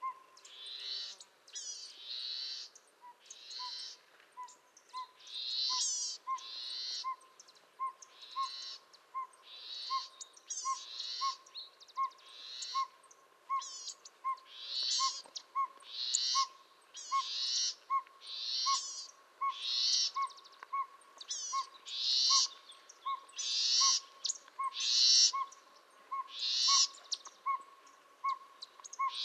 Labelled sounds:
Northern Pygmy Owl (Glaucidium californicum)